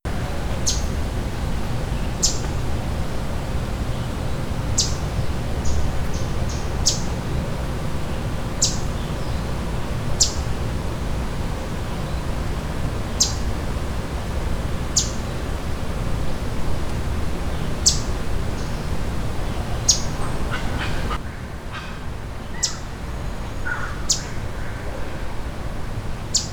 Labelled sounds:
American Yellow Warbler (Setophaga aestiva)
- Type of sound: call
- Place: Costa del Este, near Panama City, Panama
- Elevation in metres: 0
- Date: 2018-10-21 08:40